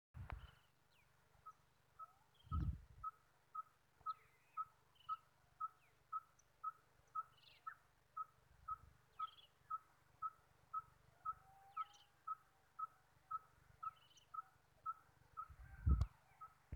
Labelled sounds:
Red-fronted Tinkerbird (Pogoniulus pusillus)
- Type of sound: song
- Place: kwakilusu, oloitoktok, Kenya
- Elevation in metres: 1400
- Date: 2017-06-12 08:20
- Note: Habitat:acacia woodland